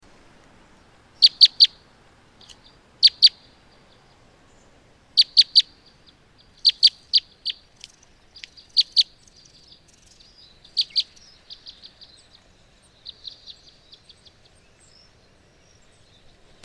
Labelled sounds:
Red Crossbill (Loxia curvirostra)
- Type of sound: call
- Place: Point Defiance Park, Tacoma, Pierce Co., Washington, United States
- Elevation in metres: 40
- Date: 2012-09-20 14:30
- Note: natural vocalizations; flight calls from a 'type 3' individual sitting near the top of a tall hemlock tree and then in flight, in tall second-growth mixed conifer forest. The hemlocks were seeding heavily in the area, which probably accounted for a large number of 'type 3' individuals present, including a large flock with many juveniles near this calling bird. These calls were given by the same individual as in XC110116, immediately after another individual flew by calling